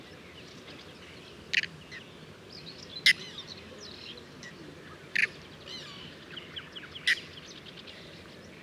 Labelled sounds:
Whiskered Tern (Chlidonias hybrida)
- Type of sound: call
- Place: Nagļi, Nagļu pagasts, Latvia
- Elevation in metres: 90
- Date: 2007-05-29 19:14